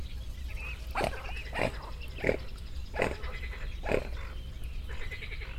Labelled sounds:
Mute Swan (Cygnus olor)
- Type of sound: call, snorting call
- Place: Slovakia Jakubovské rybníky, Slovakia
- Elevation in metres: 146
- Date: 2012-05-12 6:01